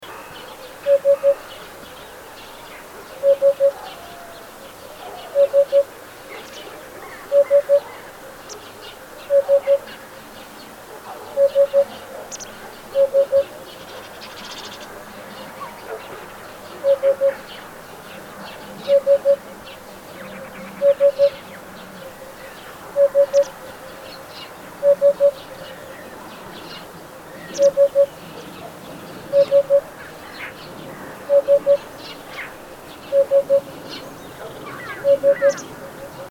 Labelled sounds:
Eurasian Hoopoe (Upupa epops)
- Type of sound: song
- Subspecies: epops
- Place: nr Mongolica Hotel, Songino Khairkhan, Ulaanbaatar, Mongolia
- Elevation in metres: 1200
- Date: 2017-05-24 05:20